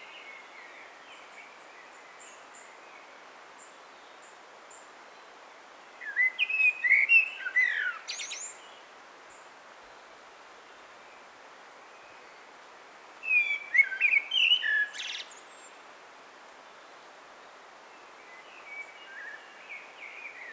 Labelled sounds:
Common Blackbird (Turdus merula)
- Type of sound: song